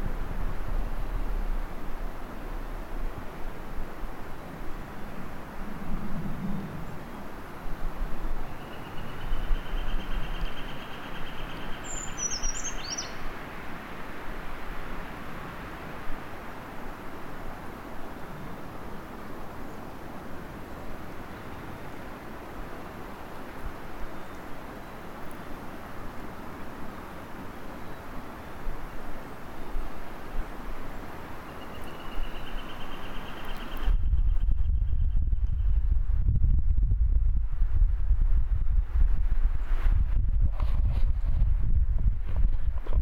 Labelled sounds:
Brown Creeper (Certhia americana)
- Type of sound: song